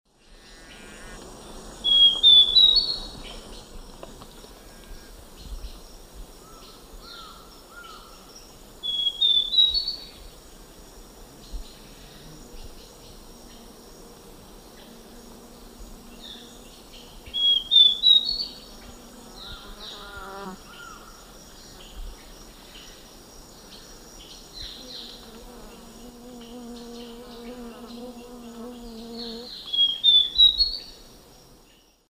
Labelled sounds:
Northern Chestnut-tailed Antbird (Sciaphylax castanea)
- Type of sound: song
- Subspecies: centunculorum
- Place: Pastaza: Kapawi area, Ecuador
- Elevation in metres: 250